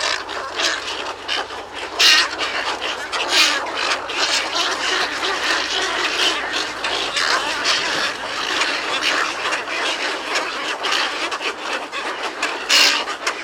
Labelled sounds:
Western Cattle Egret (Bubulcus ibis)